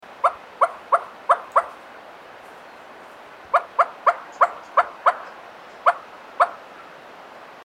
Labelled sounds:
Northern Red-billed Hornbill (Tockus erythrorhynchus)
- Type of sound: call
- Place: Melka Ghuba, Oromia, Ethiopia
- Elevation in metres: 750
- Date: 2015-12-20